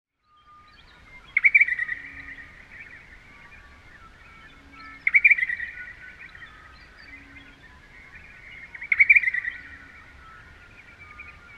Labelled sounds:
Singing Honeyeater (Gavicalis virescens)
- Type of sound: song
- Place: Paroo Darling National Park, New South Wales, Australia
- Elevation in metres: 120
- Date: 2021-10-02 06:00